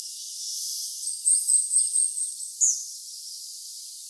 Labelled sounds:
Cape May Warbler (Setophaga tigrina)
- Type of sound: song
- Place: Hawk Rise Sanctuary (near Linden), Union County, New Jersey, United States
- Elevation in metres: 0
- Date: 2021-05-18 06:30